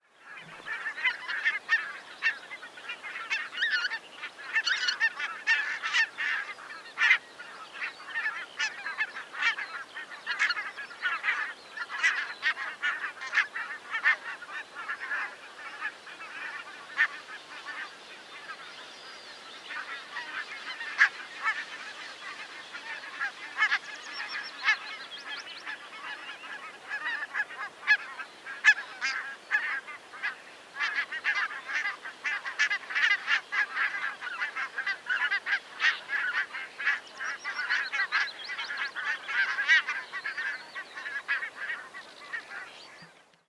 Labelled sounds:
Barnacle Goose (Branta leucopsis)
- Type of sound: flight call
- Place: Haeska, Haapsalu City, Lääne maakond, Estonia
- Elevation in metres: 10
- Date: 2021-05-18 11:00
- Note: A flock overhead. HPF